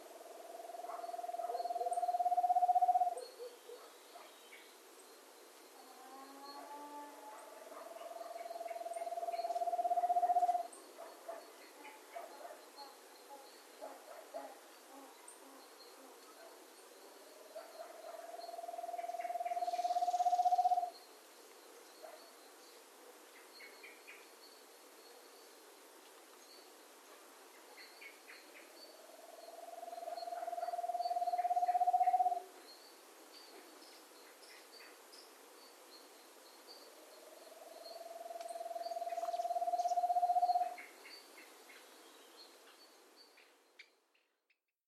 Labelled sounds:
Undulated Antpitta (Grallaria squamigera)
- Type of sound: song
- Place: Reserva Bosque Hanne, Utuana, Loja, Ecuador
- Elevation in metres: 1400
- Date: 2015-01-15 10:00